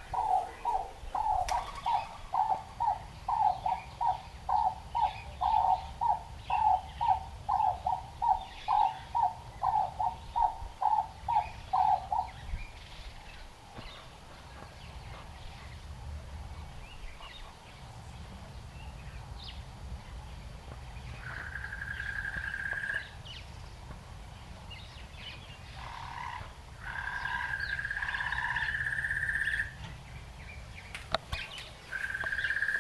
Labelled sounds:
Ring-necked Dove (Streptopelia capicola)
- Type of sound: call